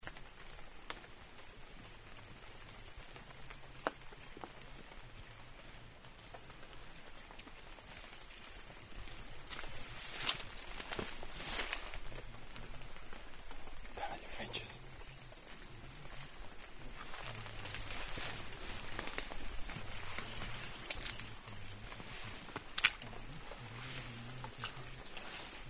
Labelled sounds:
Tanager Finch (Oreothraupis arremonops)
- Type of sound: song
- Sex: male
- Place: Reserva Natural Mesenia - Paramillo, Colombia
- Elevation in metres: 2450
- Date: 2013-07-13 15:00